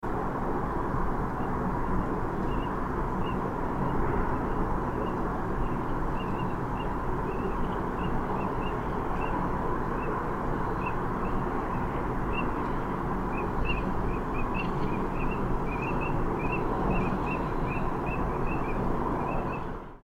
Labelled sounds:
Eurasian Teal (Anas crecca)
- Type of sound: nocturnal flight call
- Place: Pihlajamäki, Helsinki, Uusimaa, Finland
- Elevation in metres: 40
- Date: 2024-04-12 22:33